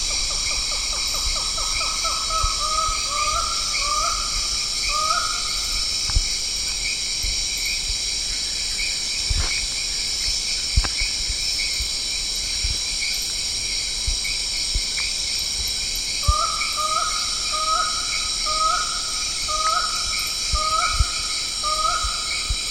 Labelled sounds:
Slaty-backed Forest Falcon (Micrastur mirandollei)
- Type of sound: call, song
- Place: Manaus, Amazonas, Brazil
- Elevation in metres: 130
- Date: 2014-03-04 18:30